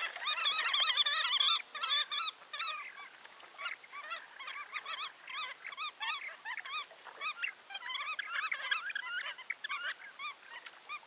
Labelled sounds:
Hooded Grebe (Podiceps gallardoi)